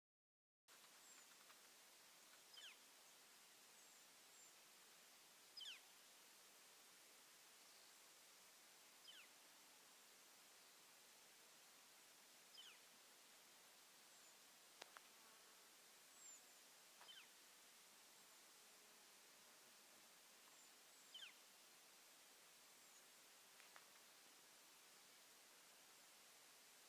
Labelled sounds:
Northern Flicker (Colaptes auratus)
- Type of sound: call
- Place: Arteaga, Coahuila de Zaragoza, Mexico
- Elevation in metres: 2000
- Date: 2017-10-15 10:30
- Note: I think it could be northern flicker nestings, we have seen adults at the zone before, im just asking to confirm